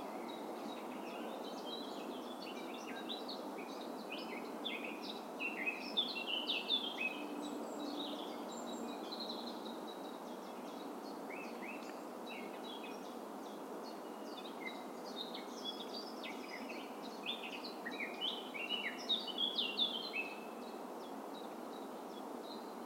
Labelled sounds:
Eurasian Blackcap (Sylvia atricapilla)
- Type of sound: song